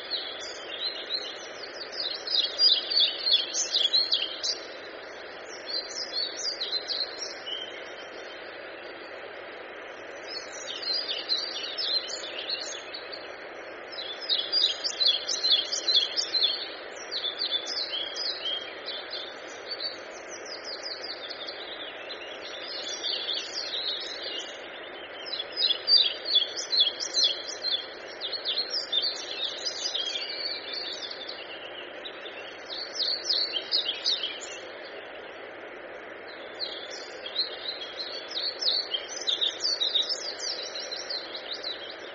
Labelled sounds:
European Pied Flycatcher (Ficedula hypoleuca)
- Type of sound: song